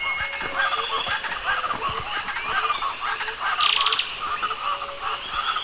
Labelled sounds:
Speckled Chachalaca (Ortalis guttata)
- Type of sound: song
- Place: Sacha Lodge, Rio Napo, Orellana, Ecuador
- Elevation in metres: 250
- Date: 1998-03-03